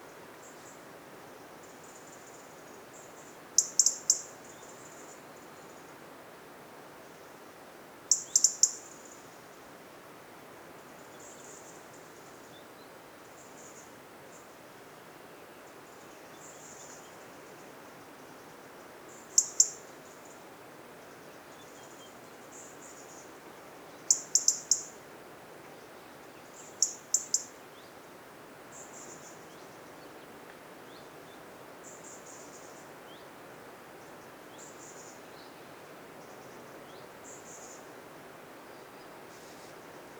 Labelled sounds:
European Robin (Erithacus rubecula)
- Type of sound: call
- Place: Vila Nova de Cacela (near Tavira), Vila Real de Santo António, Faro, Portugal
- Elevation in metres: 0
- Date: 2019-10-25 19:02